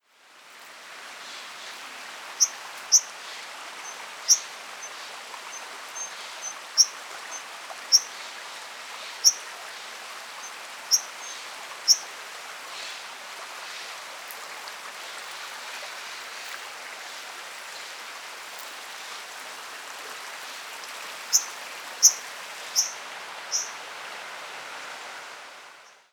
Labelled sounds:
White-throated Dipper (Cinclus cinclus)
- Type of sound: call
- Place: Terra de Soneira (near Camariñas), A Coruña, Galicia, Spain
- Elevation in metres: 20
- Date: 2017-07-04 20:00